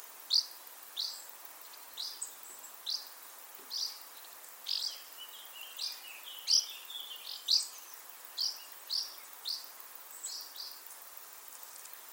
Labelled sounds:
Common House Martin (Delichon urbicum)
- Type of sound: flight call
- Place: Estuário do Âncora, Caminha, Viana do Castelo, Portugal
- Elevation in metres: 0
- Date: 2022-08-07 12:54